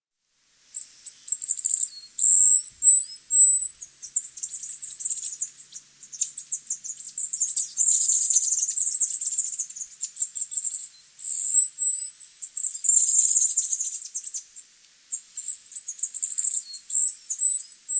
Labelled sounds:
Masked Flowerpiercer (Diglossa cyanea)